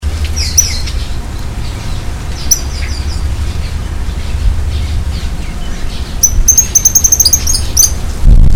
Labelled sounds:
Cattle Tyrant (Machetornis rixosa)
- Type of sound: song
- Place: Cabo de la Vela (Guajira), Colombia
- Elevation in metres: 50
- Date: 2005-07-26 08:00